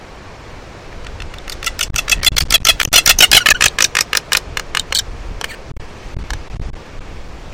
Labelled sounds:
Red-footed Booby (Sula sula)
- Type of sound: flight call
- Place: Tromelin Island, France
- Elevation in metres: 10
- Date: 2013-04-21 07:00